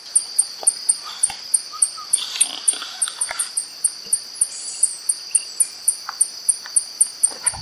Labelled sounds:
Uniform Finch (Haplospiza unicolor)
- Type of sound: call
- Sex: male
- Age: adult
- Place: Joinville, Santa Catarina, Brazil
- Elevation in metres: 180
- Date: 2020-02-13 10:37